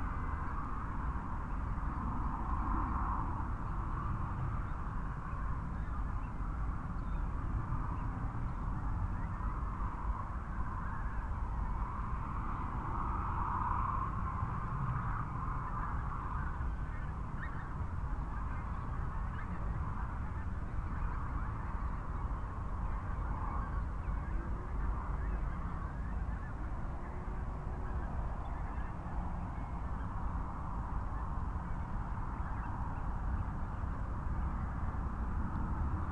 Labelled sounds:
Pink-footed Goose (Anser brachyrhynchus)